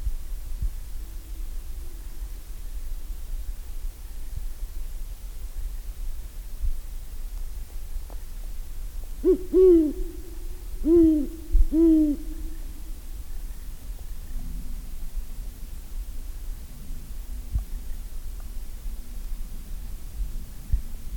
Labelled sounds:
Great Horned Owl (Bubo virginianus)
- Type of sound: song